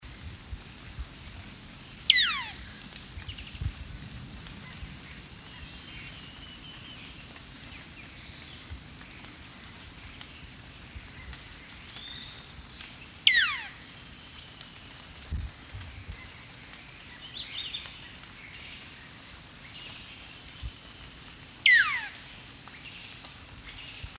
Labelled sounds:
Buff-throated Woodcreeper (Xiphorhynchus guttatus)
- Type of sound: call
- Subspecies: guttatoides
- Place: Orellana: 'Maxus' road km 37 (27 km SSE Pompeya), Ecuador
- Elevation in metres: 250
- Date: 1994-07-02 06:55